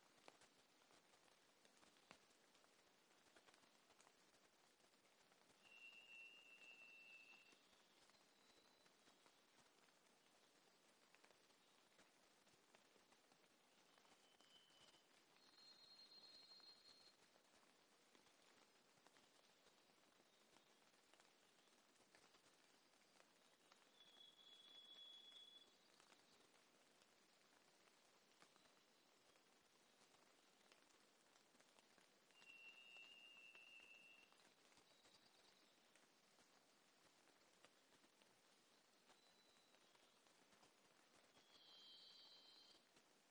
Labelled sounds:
Varied Thrush (Ixoreus naevius)
- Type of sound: song